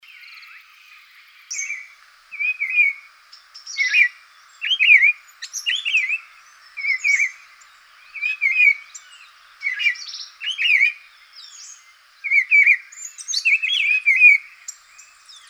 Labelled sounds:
Clay-colored Thrush (Turdus grayi)
- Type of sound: song
- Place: Costa Rica Puntarenas, Costa Rica
- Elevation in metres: 1400
- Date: 2013-05-26 08:45